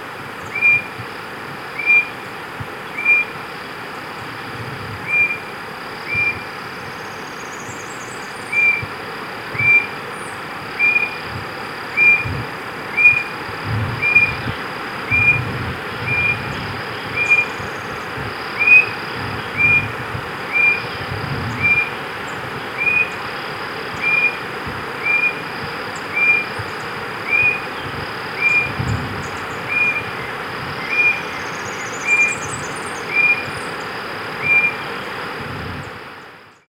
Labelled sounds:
Coppery-chested Jacamar (Galbula pastazae)
- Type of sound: song